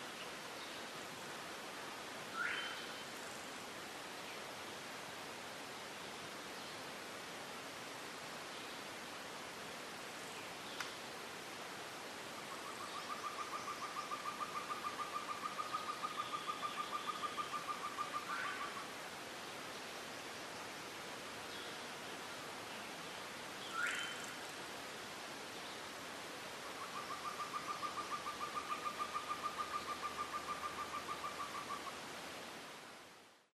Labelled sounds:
Pacific Pygmy Owl (Glaucidium peruanum)
- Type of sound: song